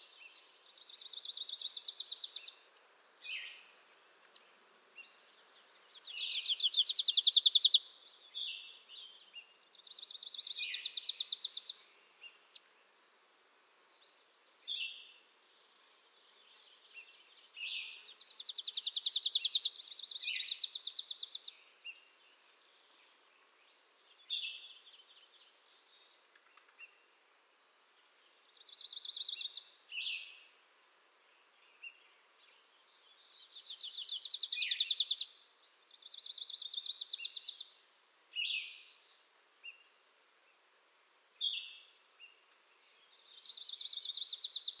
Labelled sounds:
Grace's Warbler (Setophaga graciae)